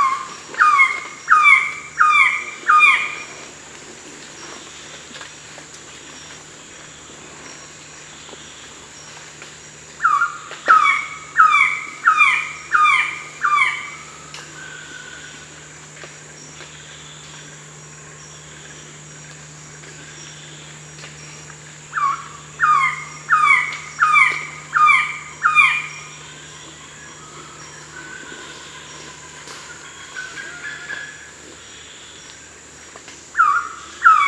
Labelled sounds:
Red-naped Trogon (Harpactes kasumba)
- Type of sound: song